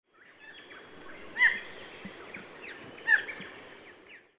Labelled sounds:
Mao (Gymnomyza samoensis)
- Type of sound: call
- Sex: male
- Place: Upolu, Vaisigano Valley, Afiamalu area, Western Samoa
- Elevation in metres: 700
- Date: 2012-07-18 08:57
- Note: Neighbours of XC 110558. Male bird calling. Equipment used: Telinga pro7 Stereo Dat Mic, Sound Devices 702